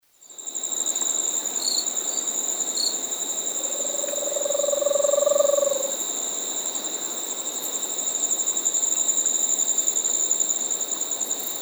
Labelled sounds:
Eastern Screech Owl (Megascops asio)
- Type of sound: song
- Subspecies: mccallii
- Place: Edinburg, Hidalgo, Texas, United States
- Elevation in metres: 20
- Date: 2017-04-27 20:30
- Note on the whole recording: Song in response to playback from gray-morph bird perched about 1m up in Prosopis-dominated woodland just after sunset